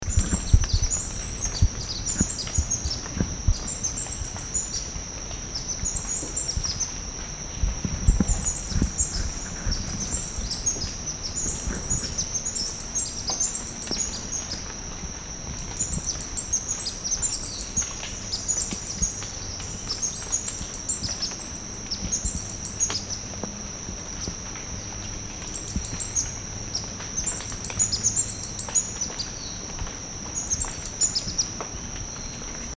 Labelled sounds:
Opal-rumped Tanager (Tangara velia)
- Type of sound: call, song
- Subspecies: cyanomelas
- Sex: female, male
- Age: adult
- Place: RPPN Estação Veracel, Porto Seguro-BA, Bahia, Brazil
- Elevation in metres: 80
- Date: 2022-07-01 07:00